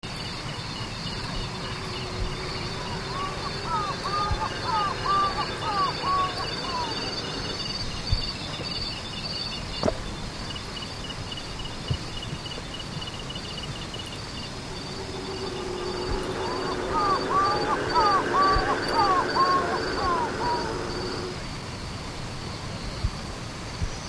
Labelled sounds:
Giant Snipe (Gallinago undulata)
- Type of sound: song, song and wing sound
- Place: Aguará Ñu, Canindeyú, Paraguay
- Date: 1997-12-15 21:40
- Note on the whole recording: During display flight